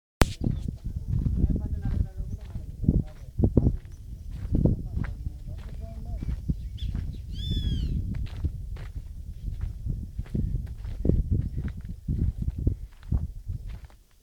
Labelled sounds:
White-eyed Buzzard (Butastur teesa)
- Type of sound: flight call
- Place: Molayanur, Dharmapuri, Tamil Nadu, India
- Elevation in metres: 480
- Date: 2013-06-01 08:30
- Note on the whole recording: The bird was sighted circling above the vaniyar dam at Papireddipatti